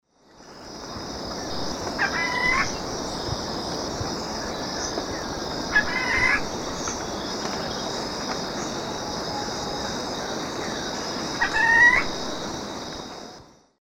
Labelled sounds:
Ruddy Foliage-gleaner (Clibanornis rubiginosus)
- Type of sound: song
- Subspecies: brunnescens
- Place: Napo: Tena, Ecuador
- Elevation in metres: 500
- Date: 1998-12-08